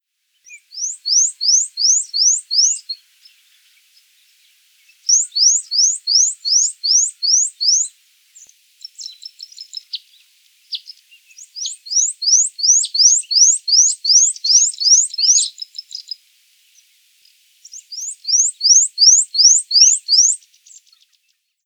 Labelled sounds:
Cape Penduline Tit (Anthoscopus minutus)
- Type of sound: call
- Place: Klerksdorp, Southern DC, North West, South Africa
- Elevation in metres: 1400
- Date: 2019-06-07 07:00
- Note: Group of birds calling to each other while foraging